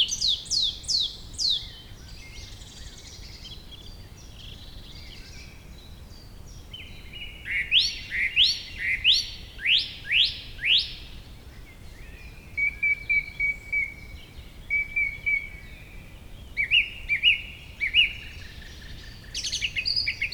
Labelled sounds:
Song Thrush (Turdus philomelos)
- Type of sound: song